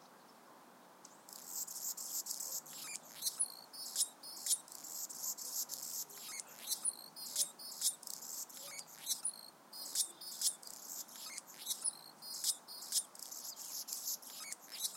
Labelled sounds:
Anna's Hummingbird (Calypte anna)
- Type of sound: call, chase call, song
- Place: Ventura, California, United States
- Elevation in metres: 90
- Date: 2012-12-23 10:15
- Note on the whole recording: Songs and calls from a male defending a hummingbird feeder